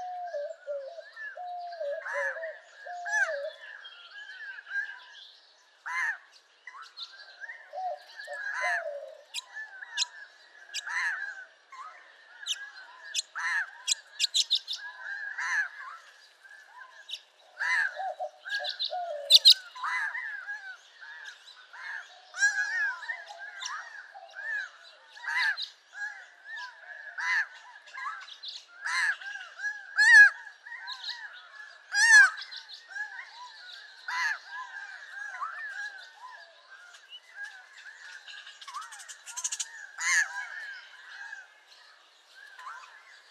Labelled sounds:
Sinaloa Crow (Corvus sinaloae)
- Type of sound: call